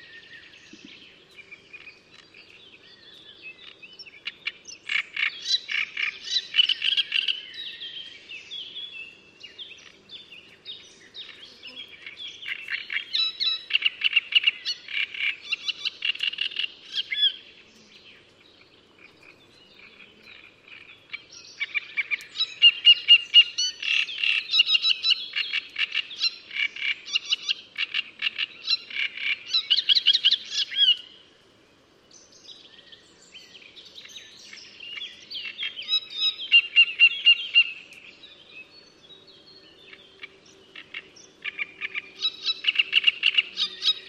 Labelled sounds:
Great Reed Warbler (Acrocephalus arundinaceus)
- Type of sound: song